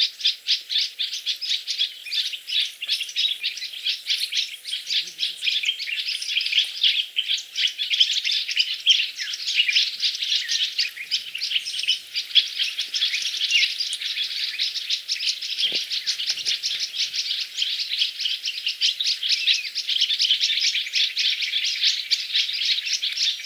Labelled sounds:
Common Bulbul (Pycnonotus barbatus)